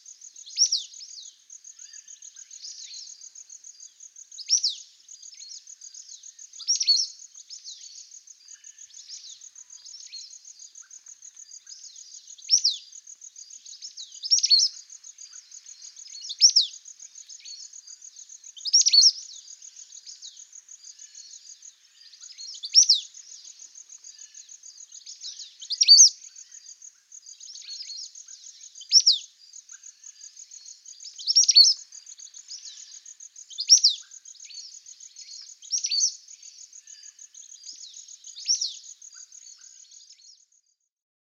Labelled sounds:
Southern Scrub Flycatcher (Sublegatus modestus)
- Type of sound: dawn song